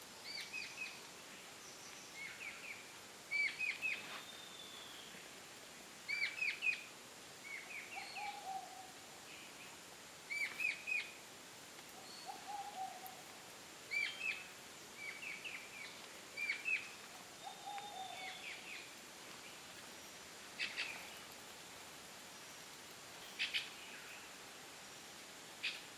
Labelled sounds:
Rondonia Warbling Antbird (Hypocnemis ochrogyna)
- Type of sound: call, song
- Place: Sinop, Cascalheiras - Mato Grosso, Brazil
- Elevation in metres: 340
- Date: 2023-02-18 10:20